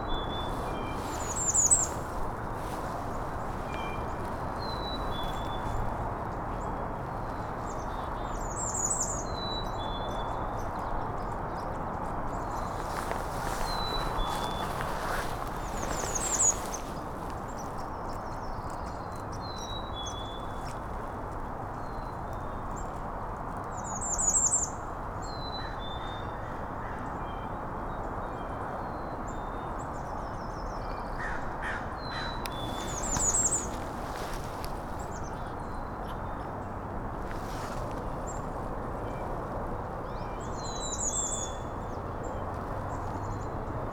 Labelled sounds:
Bay-breasted Warbler (Setophaga castanea)
- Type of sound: song